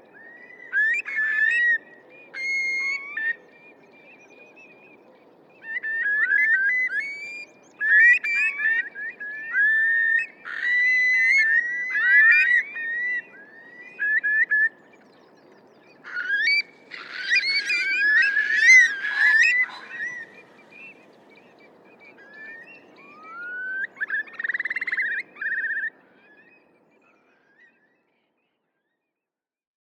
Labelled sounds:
Eurasian Curlew (Numenius arquata)